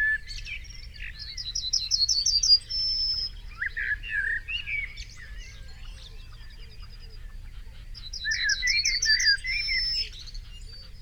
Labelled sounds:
Yellowhammer (Emberiza citrinella)
- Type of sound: song